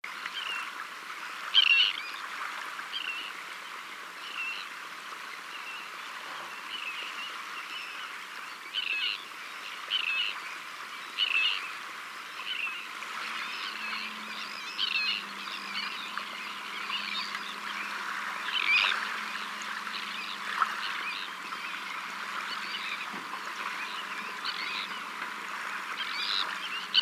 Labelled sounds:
Sandwich Tern (Thalasseus sandvicensis)
- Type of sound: flight call
- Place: Nowy Dwór Gdański County, Pomeranian Voivodeship, Poland
- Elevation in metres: 0
- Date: 2013-09-05 15:06